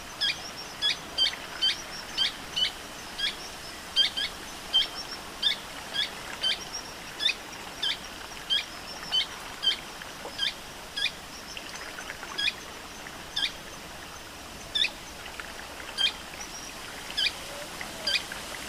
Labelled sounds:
Rusty-backed Spinetail (Cranioleuca vulpina)
- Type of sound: call
- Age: adult
- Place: Santo Inácio, Santo Inácio, Paraná, Brazil
- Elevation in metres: 380
- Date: 2022-11-28 07:25